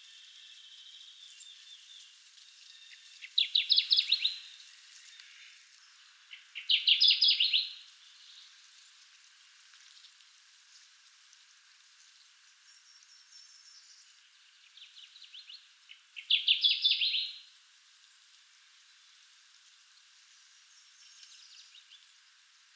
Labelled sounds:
Kirtland's Warbler (Setophaga kirtlandii)
- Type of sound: song